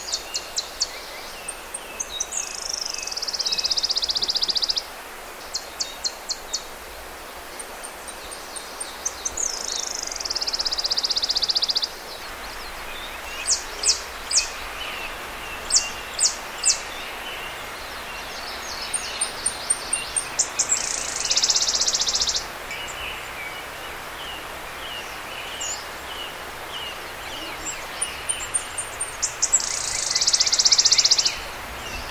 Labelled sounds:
Gansu Leaf Warbler (Phylloscopus kansuensis)
- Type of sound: song